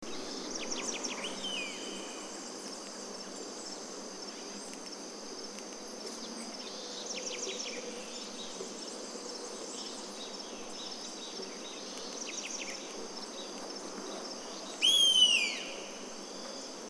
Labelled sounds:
Grey-lined Hawk (Buteo nitidus)
- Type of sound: song
- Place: RPPN Estação Veracel, Porto Seguro, Bahia, Brazil
- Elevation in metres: 90
- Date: 2015-04-15 07:00
- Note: FCF01400 - Fonoteca Casa da Floresta